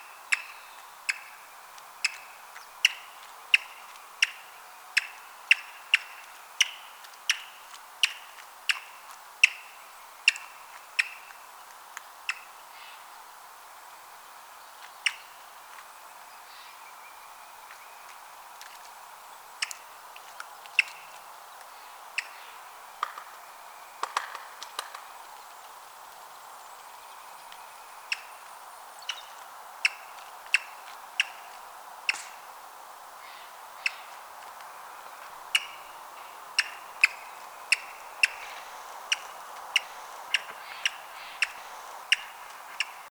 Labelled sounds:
Black-backed Woodpecker (Picoides arcticus)
- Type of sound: call